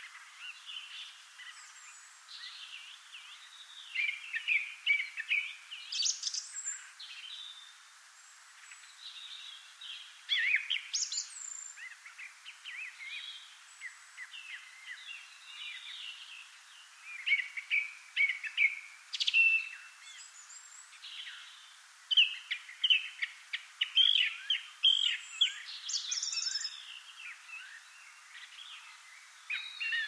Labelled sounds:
Song Thrush (Turdus philomelos)
- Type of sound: song